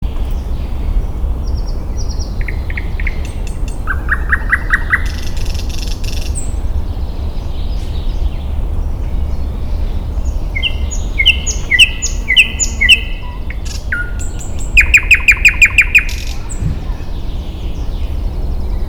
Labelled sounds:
Thrush Nightingale (Luscinia luscinia)
- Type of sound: song
- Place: Cheboksary, gorod Cheboksary, Республика Чувашская - Чувашия, Russian Federation
- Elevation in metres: 190
- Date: 2016-05-14 08:30